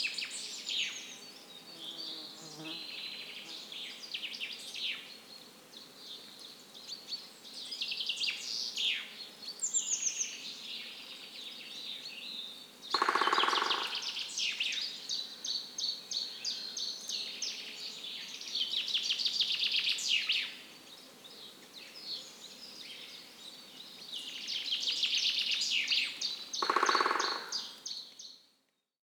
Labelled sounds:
Great Spotted Woodpecker (Dendrocopos major)
- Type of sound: drumming